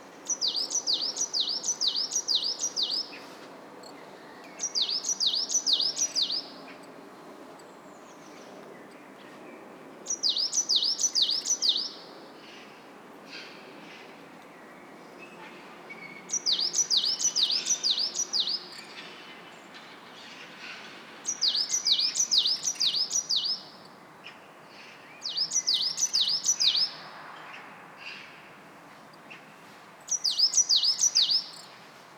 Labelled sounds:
Coal Tit (Periparus ater)
- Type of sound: song